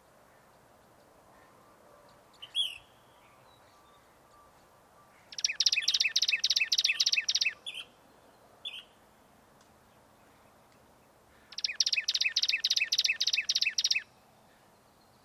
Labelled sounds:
Juniper Titmouse (Baeolophus ridgwayi)
- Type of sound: song